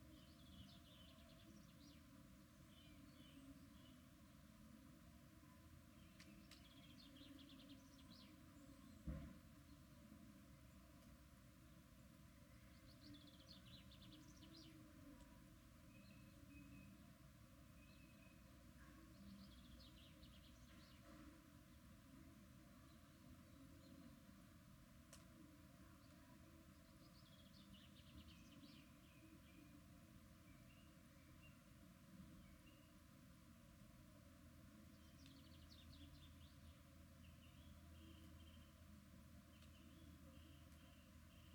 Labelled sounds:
Song Thrush (Turdus philomelos)